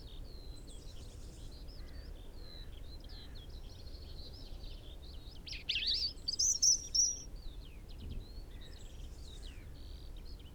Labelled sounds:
European Robin (Erithacus rubecula)
- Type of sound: song